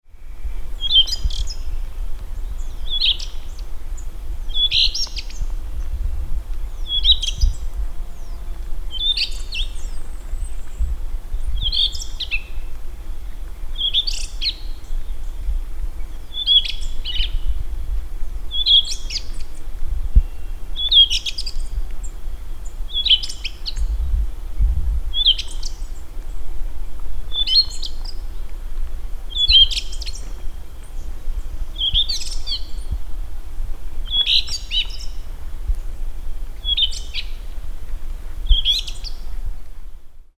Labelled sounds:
Glossy-black Thrush (Turdus serranus)
- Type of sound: song
- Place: Peru Abra Patricia, Amazonas, Peru
- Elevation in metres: 2300
- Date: 2008-12-18 17:10